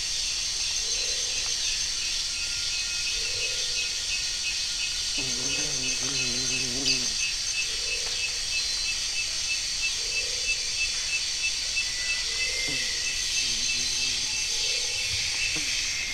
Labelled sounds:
Little Tinamou (Crypturellus soui)
- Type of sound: song